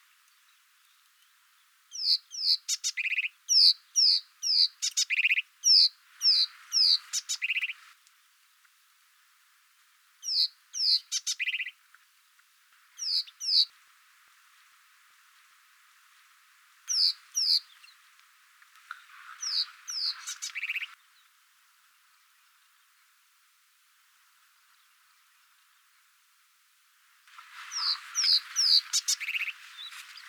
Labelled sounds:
Rattling Cisticola (Cisticola chiniana)
- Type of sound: song
- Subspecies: ukamba
- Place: Nairobi National Park (near Nairobi), Nairobi, Kenya
- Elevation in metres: 1600
- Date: 2022-04-23 12:30